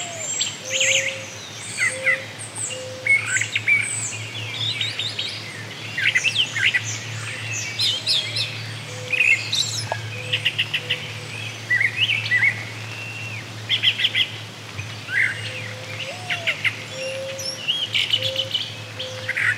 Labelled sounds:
Brown Thrasher (Toxostoma rufum)
- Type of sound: song